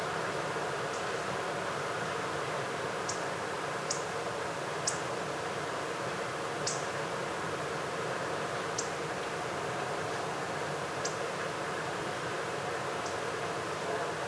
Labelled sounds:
Hawfinch (Coccothraustes coccothraustes)
- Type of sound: nocturnal flight call
- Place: Montpellier, Hérault, Occitanie, France
- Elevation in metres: 40
- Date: 2022-10-13 03:51